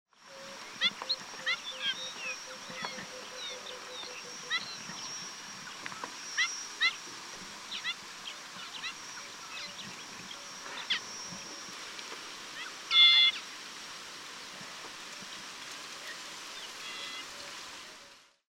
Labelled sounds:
Mosque Swallow (Cecropis senegalensis)
- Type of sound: call
- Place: Area north of Kasama, Northern Province, Zambia
- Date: 2016-09-16 15:00